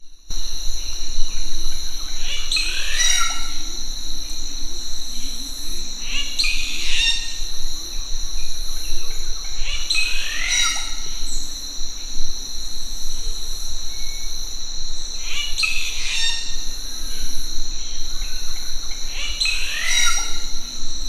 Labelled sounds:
Spangled Drongo (Dicrurus bracteatus)
- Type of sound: call
- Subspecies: carbonarius
- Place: Sudest Island, Milne Bay Province, Papua New Guinea
- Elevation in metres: 100
- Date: 2012-11-21 06:30
- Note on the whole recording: Four birds in lower canopy interacting; appeared to be intraspecific competition